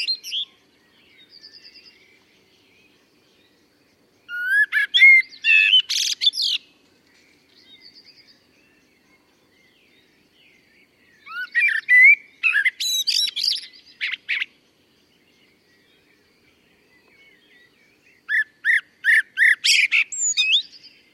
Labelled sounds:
Common Blackbird (Turdus merula)
- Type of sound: song